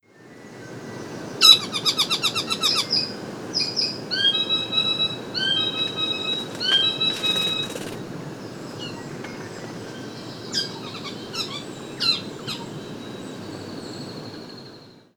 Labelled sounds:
North Island Saddleback (Philesturnus rufusater)
- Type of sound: song
- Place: Pukeatua, Waipa District, Waikato, New Zealand
- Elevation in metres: 460
- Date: 2016-12-14 07:30